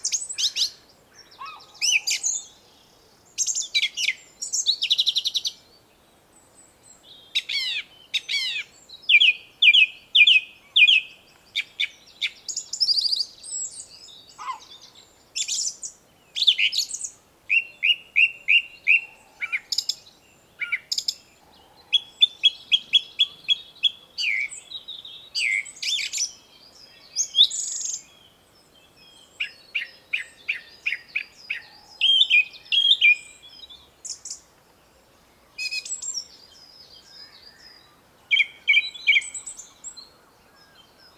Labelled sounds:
Song Thrush (Turdus philomelos)